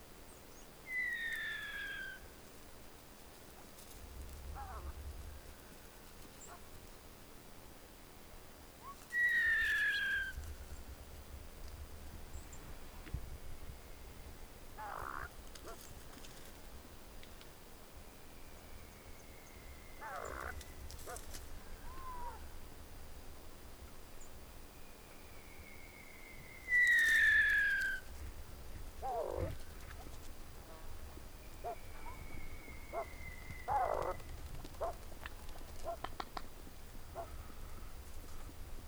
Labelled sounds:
Montezuma Quail (Cyrtonyx montezumae)